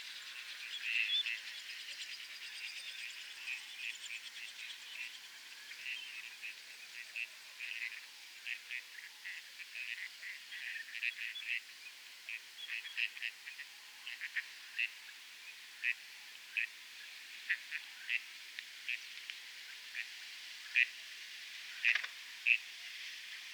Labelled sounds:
Gadwall (Mareca strepera)